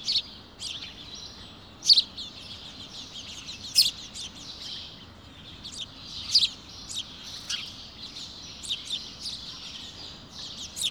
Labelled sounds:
Italian Sparrow (Passer italiae)
- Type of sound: call